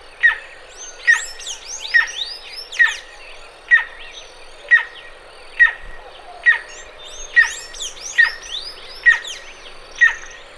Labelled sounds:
Scarlet-throated Tanager (Compsothraupis loricata)
- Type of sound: chamado